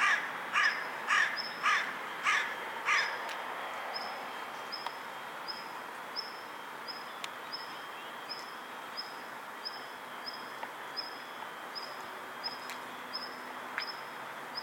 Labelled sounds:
Black Redstart (Phoenicurus ochruros)
- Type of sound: call